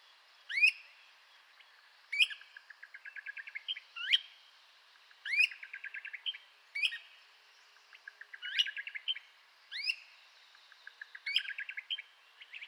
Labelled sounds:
Nutting's Flycatcher (Myiarchus nuttingi)
- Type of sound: dawn song